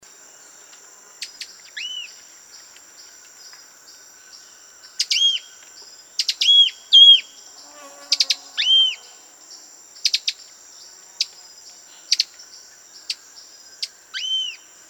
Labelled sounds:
Black-throated Antbird (Myrmophylax atrothorax)
- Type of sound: call
- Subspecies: melanura
- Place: Cristalino Jungle Lodge, MT, Brazil
- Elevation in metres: 250
- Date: 2003-11-29 06:50